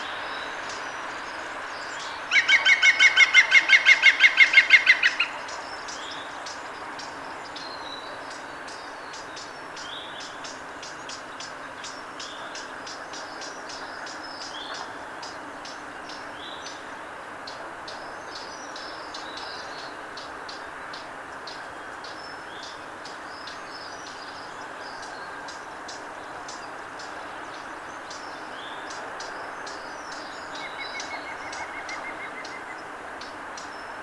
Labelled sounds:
European Green Woodpecker (Picus viridis)
- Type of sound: song
- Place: Parc ecologique Izadia (near Anglet), Pyrénées-Atlantiques, Nouvelle-Aquitaine, France
- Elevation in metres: 0
- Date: 2019-04-13 07:30